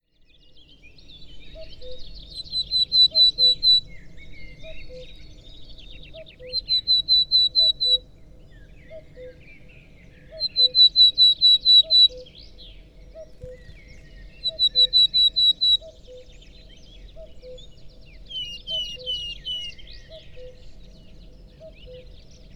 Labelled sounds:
Willow Tit (Poecile montanus)
- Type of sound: song
- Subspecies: montanus
- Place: Hoher Ifen, Kleinwalsertal, Vorarlberg, Austria
- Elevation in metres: 1600
- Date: 2014-06-13 05:05
- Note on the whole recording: habitat: mainly Norway Spruce (Picea abies) and some Goat Willow (Salix caprea) at the timberline